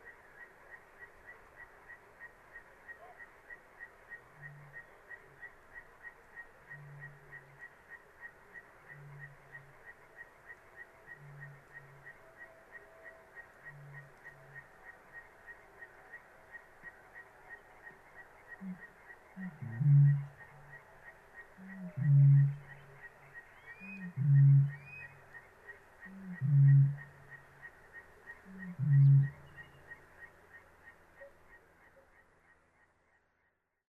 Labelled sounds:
Eurasian Bittern (Botaurus stellaris)
- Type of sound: song